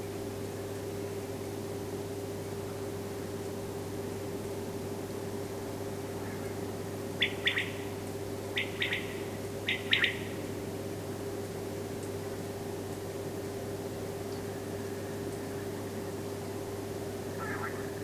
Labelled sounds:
Common Quail (Coturnix coturnix)
- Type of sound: nocturnal flight call